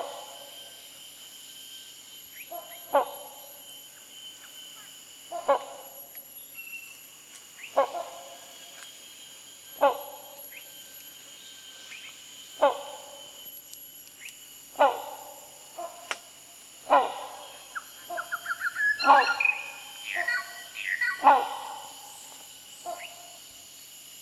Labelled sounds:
Rhinoceros Hornbill (Buceros rhinoceros)
- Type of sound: call